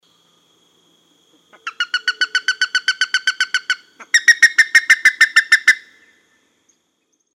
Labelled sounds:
Plumbeous Ibis (Theristicus caerulescens)
- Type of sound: duet, song
- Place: Aquidauana, MS. Road to Barra Mansa, Brazil
- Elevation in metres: 174
- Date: 2000-01-12 07:11
- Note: Road to Barra Mansa. Open area with bushes and scrub. Two birds in a tree beside the road